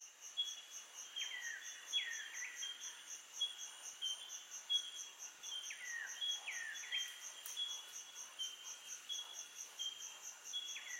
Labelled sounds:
African Emerald Cuckoo (Chrysococcyx cupreus)
- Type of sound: song
- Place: Parc National de la Forêt du Banco, Abidjan, Ivory Coast
- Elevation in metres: 30
- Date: 2015-08-01 09:30